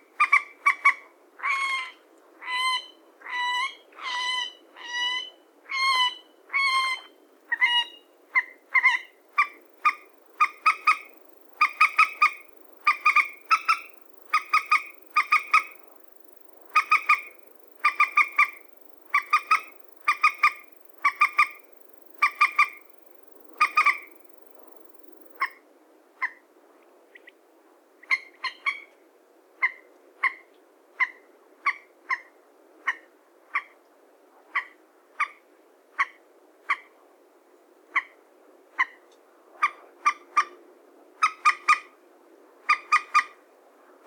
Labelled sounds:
Common Moorhen (Gallinula chloropus)
- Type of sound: call